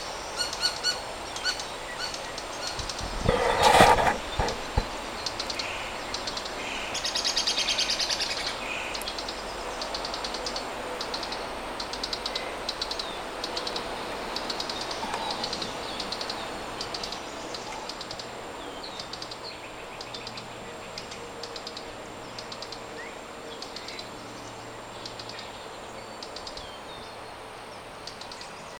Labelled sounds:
Green Kingfisher (Chloroceryle americana)